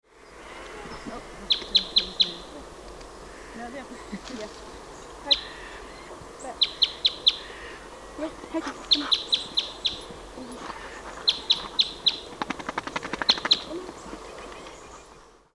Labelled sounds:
Red Crossbill (Loxia curvirostra)
- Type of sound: flight call
- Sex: male
- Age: adult
- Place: Holme Styes Plantation, Holmfirth, West Yorkshire, United Kingdom
- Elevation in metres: 380
- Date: 2022-08-08 07:24
- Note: Flight call of type N6